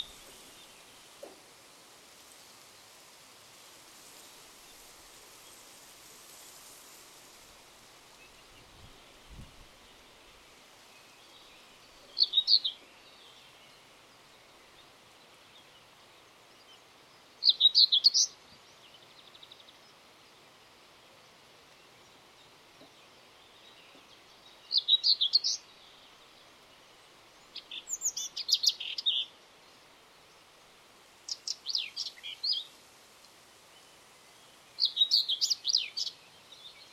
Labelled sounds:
Common Whitethroat (Curruca communis)
- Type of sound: song